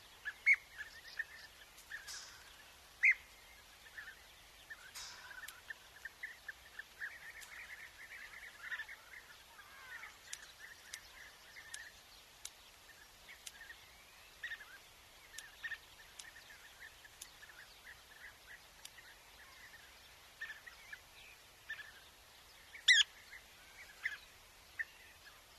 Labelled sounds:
European Bee-eater (Merops apiaster)